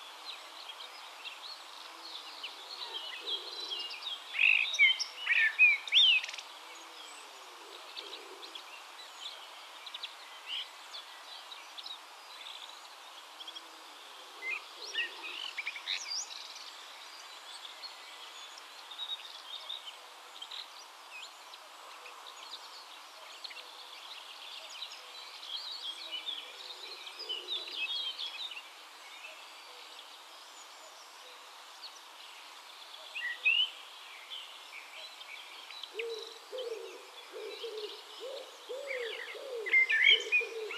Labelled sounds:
Common Blackbird (Turdus merula)
- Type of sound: song